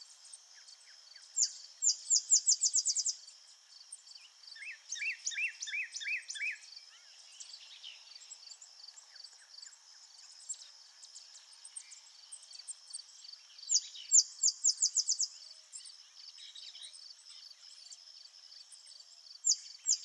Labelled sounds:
Rufous-winged Sparrow (Peucaea carpalis)
- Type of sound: song